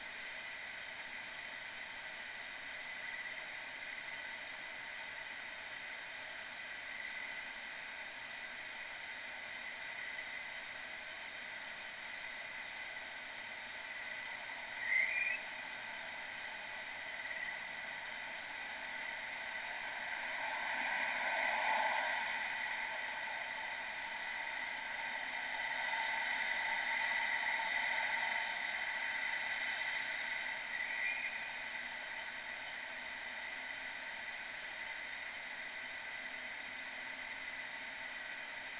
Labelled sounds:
American Barn Owl (Tyto furcata)